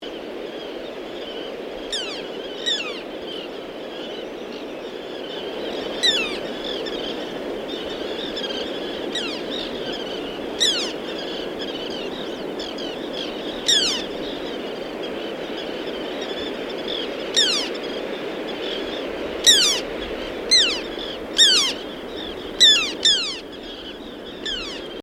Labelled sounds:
River Tern (Sterna aurantia)
- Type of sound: song
- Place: Nameri National Park, Assam, India
- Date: 2009-02-08
- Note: Two birds flying around above riverine island in Bhorelli River